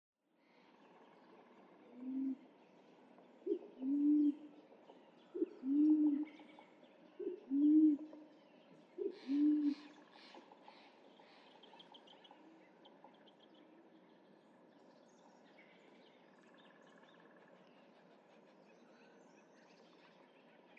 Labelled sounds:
Band-tailed Pigeon (Patagioenas fasciata)
- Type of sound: song
- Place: Observatory Campground, Palomar Mountain, San Diego Co, California, United States
- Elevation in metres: 1500
- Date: 2012-03-16 07:33
- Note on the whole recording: in dense pine and oak forest